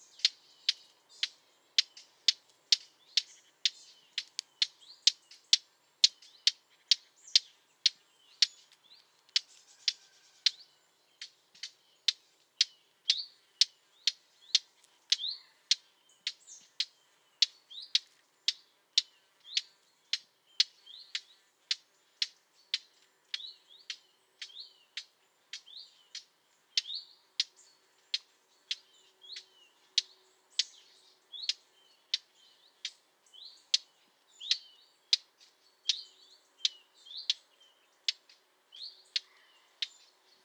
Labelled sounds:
Eurasian Blackcap (Sylvia atricapilla)
- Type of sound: call